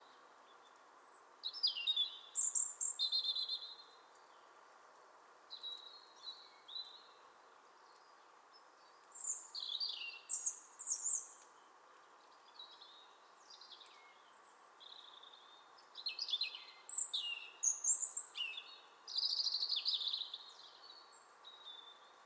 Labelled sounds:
European Robin (Erithacus rubecula)
- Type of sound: song
- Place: Fontaine-le-Comte, Vienne, Nouvelle-Aquitaine, France
- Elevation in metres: 140
- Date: 2020-02-07 20:00